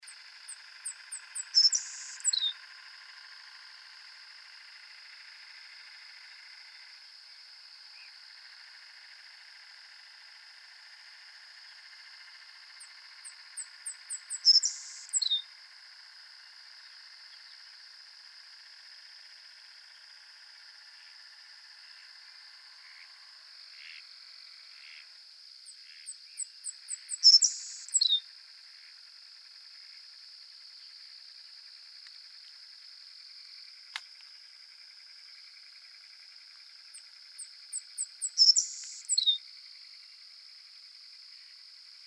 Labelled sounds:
Savannah Sparrow (Passerculus sandwichensis)
- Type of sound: song
- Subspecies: rufofuscus
- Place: Madera, Madera, Chihuahua, Mexico
- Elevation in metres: 2000
- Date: 2013-08-11 07:41
- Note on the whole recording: subspecies of Friedmann, Griscom, & Moore; in IOC terms, I would guess subsumed into brunnescens, but I'm not sure; Individual No 2, 2nd recording of it (the other XC337934, not as good)